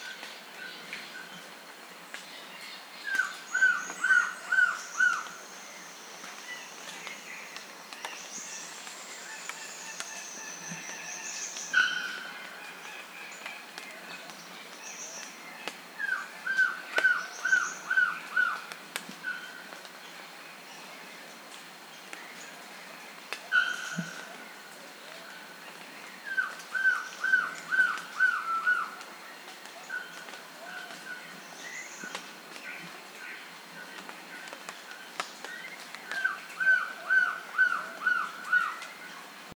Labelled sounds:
Black-throated Trogon (Trogon rufus)
- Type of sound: song